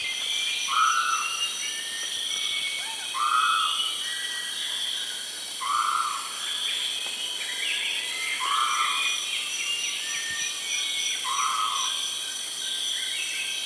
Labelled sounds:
Blyth's Frogmouth (Batrachostomus affinis)
- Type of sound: call